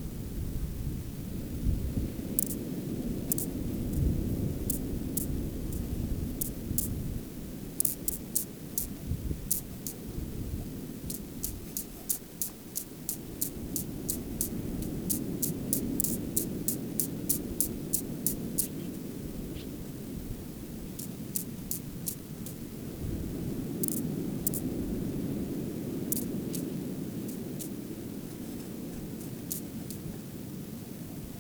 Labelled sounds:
Ochrilidia socotrae
- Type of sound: calling song